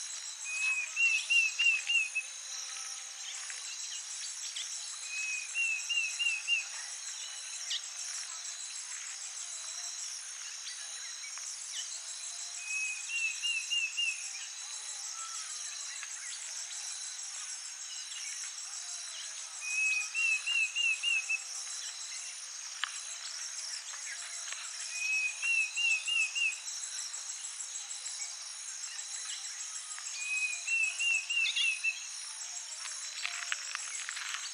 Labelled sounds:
Diederik Cuckoo (Chrysococcyx caprius)
- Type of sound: song